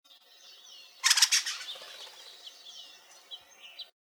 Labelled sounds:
Curve-billed Thrasher (Toxostoma curvirostre)
- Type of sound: antagonistic interaction
- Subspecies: celsum
- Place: Portal, Arizona, United States
- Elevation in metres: 1400
- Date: 2009-05-28 08:38